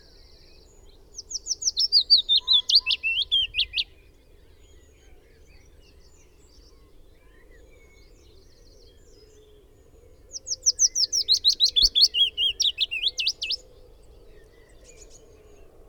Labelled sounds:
Willow Warbler (Phylloscopus trochilus)
- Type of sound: song